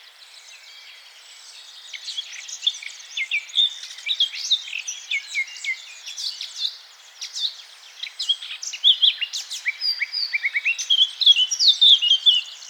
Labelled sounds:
Eurasian Blackcap (Sylvia atricapilla)
- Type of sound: song